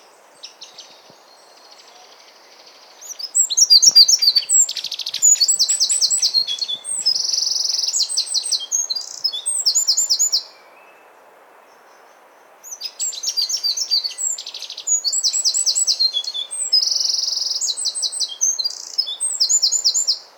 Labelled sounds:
Eurasian Wren (Troglodytes troglodytes)
- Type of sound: song